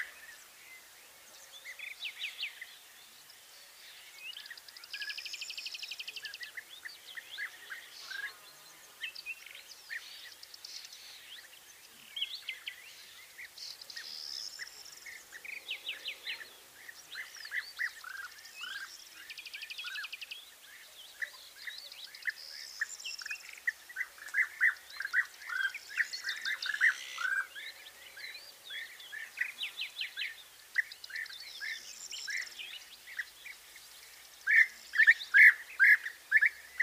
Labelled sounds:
European Bee-eater (Merops apiaster)